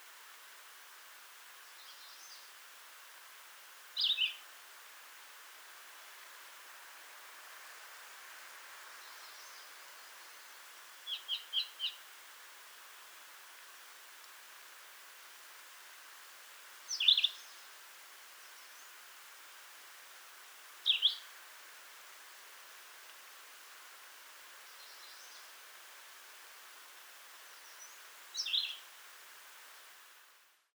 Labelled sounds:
Philadelphia Vireo (Vireo philadelphicus)